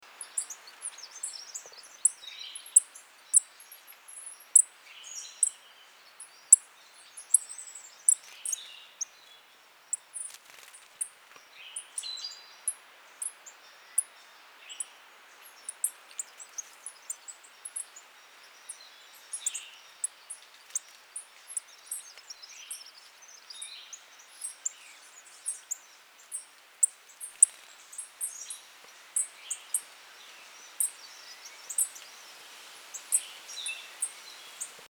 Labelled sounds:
Sooty-capped Bush Tanager (Chlorospingus pileatus)
- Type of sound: call
- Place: Miriam's Quetzals, Copey, Dota, Provincia de Cartago, Costa Rica
- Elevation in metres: 2800
- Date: 2015-12-16 05:47